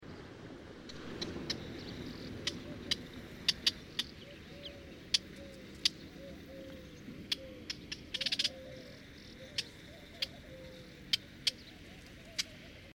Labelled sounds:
Clamorous Reed Warbler (Acrocephalus stentoreus)
- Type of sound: call
- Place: Dubai, United Arab Emirates
- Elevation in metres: 70
- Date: 2022-01-29 10:00